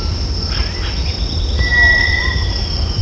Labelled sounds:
Little Tinamou (Crypturellus soui)
- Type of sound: song
- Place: Cocha Cashu Biological Station, Manu National Park, Peru
- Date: 2001-08-25
- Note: Certainty: 90%. one tremulous whistle. Habitat: Evergreen lowland forest, Flood plain forest. Ref: CC4A329